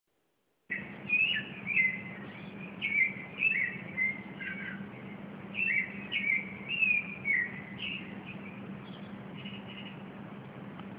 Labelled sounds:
Clay-colored Thrush (Turdus grayi)
- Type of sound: song
- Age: adult
- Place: San José, Goicoechea, San José, Costa Rica
- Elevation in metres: 1200
- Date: 2019-03-18 04:30